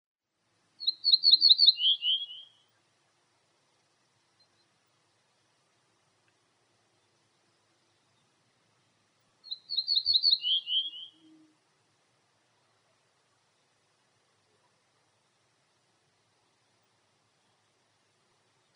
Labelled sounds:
Ortolan Bunting (Emberiza hortulana)
- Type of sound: song
- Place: Sweden Faxan, Uppsala, Sweden
- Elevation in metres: 50
- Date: 2011-05-09 10:15